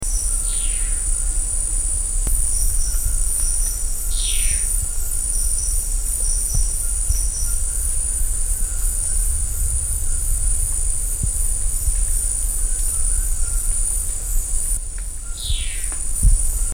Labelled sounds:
White-crowned Manakin (Pseudopipra pipra)
- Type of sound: call
- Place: Shiripuno Amazon Lodge, Huaorani reserve, border of Orellana and Pastaza, Ecuador
- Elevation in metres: 350
- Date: 2005-05-20 16:00